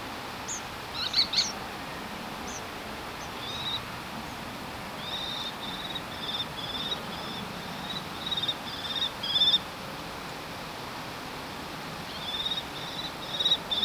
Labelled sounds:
Common Kestrel (Falco tinnunculus)
- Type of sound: call